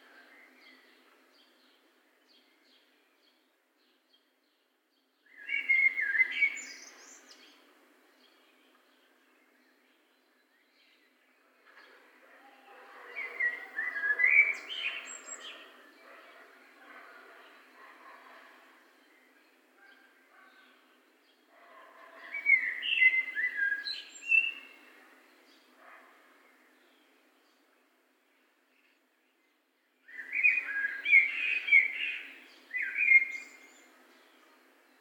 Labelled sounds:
Common Blackbird (Turdus merula)
- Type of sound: song